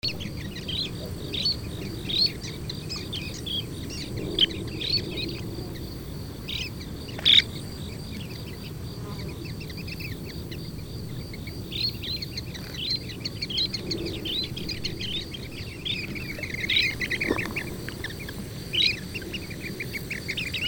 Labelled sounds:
Least Sandpiper (Calidris minutilla)
- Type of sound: call, flight call
- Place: Brigantine, NJ, United States
- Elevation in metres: 0
- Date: 2016-09-10 08:00